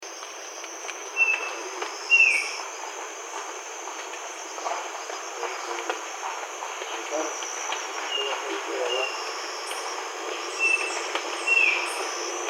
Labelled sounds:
Chestnut-backed Antbird (Poliocrania exsul)
- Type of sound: song
- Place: Distrito Metropolitano de Quito, Pichincha, Ecuador
- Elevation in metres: 1900
- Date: 2014-07-08 07:30